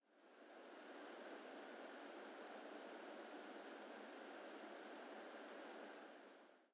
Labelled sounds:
Tree Pipit (Anthus trivialis)
- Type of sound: flight call, nocturnal flight call
- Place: Tychy Hetmańska (near Tychy), Tychy, śląskie, Poland
- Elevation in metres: 260
- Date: 2020-09-14 00:52
- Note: Nocturnal recording in the city, high pass filter 300 Hz 48 db, ZOOM H1n